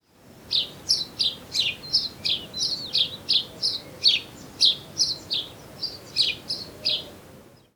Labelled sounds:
House Sparrow (Passer domesticus)
- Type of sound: call
- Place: Luz de Tavira, Tavira, Faro, Portugal
- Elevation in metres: 0
- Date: 2022-02-11 11:44